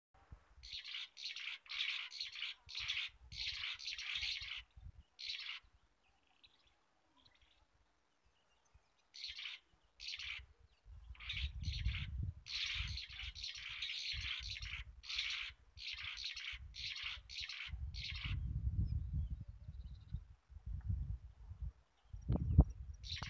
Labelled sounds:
Long-tailed Fiscal (Lanius cabanisi)
- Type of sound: call
- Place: kwakilusu, oloitoktok, Kenya
- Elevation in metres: 1400
- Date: 2017-11-24 11:34
- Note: a group of four birds in mutual greeting ceremony